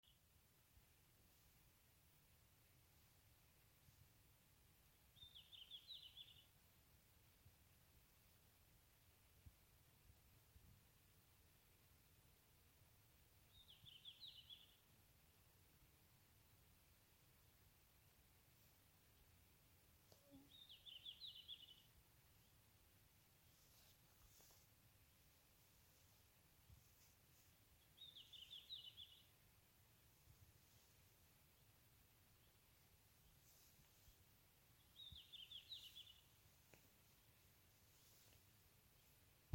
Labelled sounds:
Red-flanked Bluetail (Tarsiger cyanurus)
- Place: Pajala Municipality, Norrbottens län, Sweden
- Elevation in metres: 280
- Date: 2021-06-30 21:00